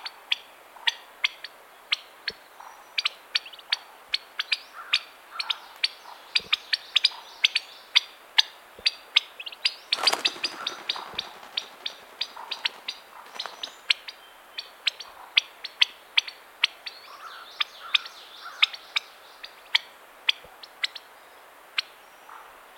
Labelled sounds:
Wild Turkey (Meleagris gallopavo)
- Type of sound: call
- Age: juvenile
- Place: Blue Bell Campground, Custer State Park, South Dakota, United States
- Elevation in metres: 1500
- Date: 2012-06-22 06:14
- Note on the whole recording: Agitated calls from 2 juvenile turkeys perched above me in a pine tree after they flushed from the gravel path. Midway through the recording one turkey flies off, and at the end, the other flies off